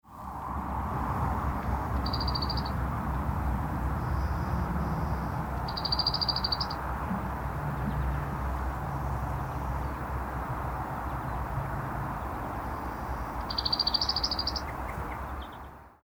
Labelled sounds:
Brown-headed Cowbird (Molothrus ater)
- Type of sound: call
- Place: Calgary, Rocky View County, Alberta, Canada
- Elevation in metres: 1100
- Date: 2022-07-16 07:15
- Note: Rather heavy noice reduction due to traffic on nearby highway